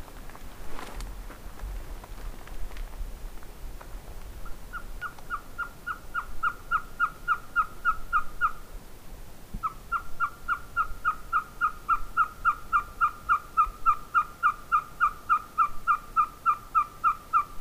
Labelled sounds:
Austral Pygmy Owl (Glaucidium nana)
- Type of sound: song